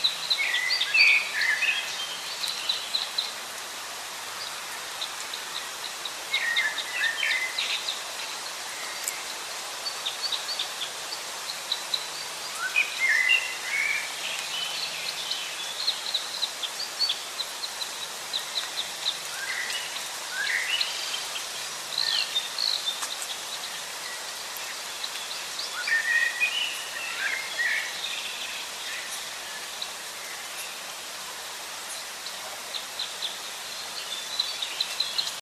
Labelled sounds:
Red Crossbill (Loxia curvirostra)